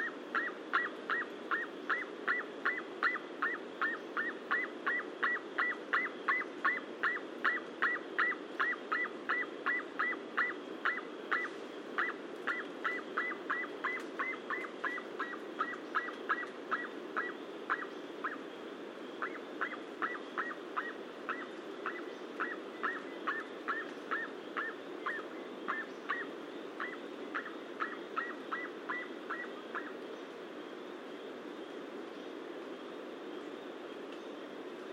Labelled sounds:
Cauca Guan (Penelope perspicax)
- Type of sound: call